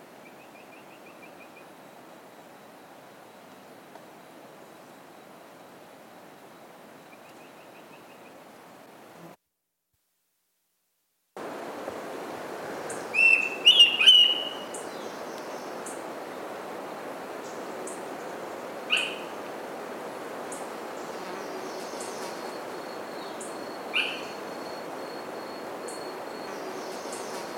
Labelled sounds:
Cundinamarca Antpitta (Grallaria kaestneri)
- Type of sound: song